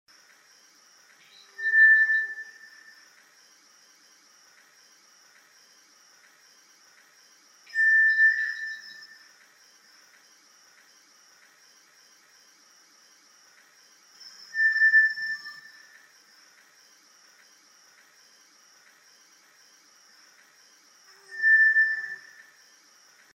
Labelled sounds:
Cinereous Tinamou (Crypturellus cinereus)
- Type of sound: song
- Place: Tipishca Lodge, Madre de Dios, Peru
- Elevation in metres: 220
- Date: 2013-02-21 06:31